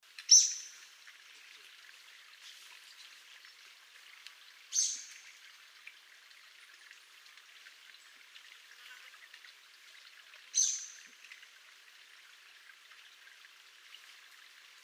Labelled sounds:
Scaly-throated Foliage-gleaner (Anabacerthia variegaticeps)
- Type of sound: call
- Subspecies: variegaticeps
- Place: Campamento El Triunfo, Chiapas, Mexico
- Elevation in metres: 1900
- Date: 2015-03-23 11:09
- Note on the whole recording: in delayed response to playback; some intervals shortened; 1st recording of three of this individual on this date